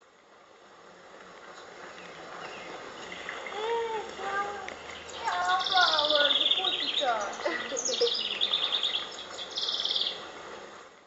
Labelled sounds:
House Wren (Troglodytes aedon)
- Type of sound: song
- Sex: male
- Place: Oyster Bay, Nassau, New York, United States
- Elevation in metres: 10
- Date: 2013-06-05 18:30